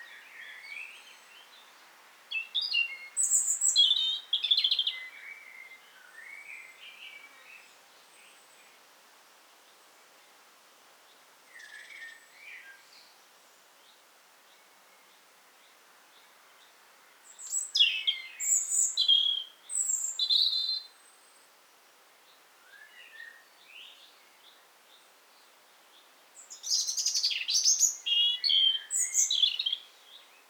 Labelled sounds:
European Robin (Erithacus rubecula)
- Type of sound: song